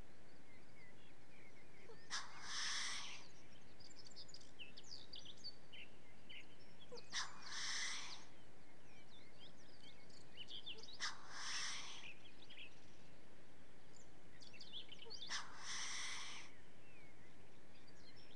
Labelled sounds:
Black Grouse (Lyrurus tetrix)
- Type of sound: call